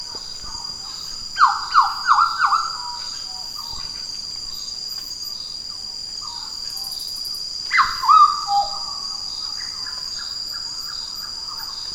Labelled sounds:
Hooded Butcherbird (Cracticus cassicus)
- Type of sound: call
- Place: Batanta Island, Papua Barat, Indonesia
- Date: 1997-10-25 05:10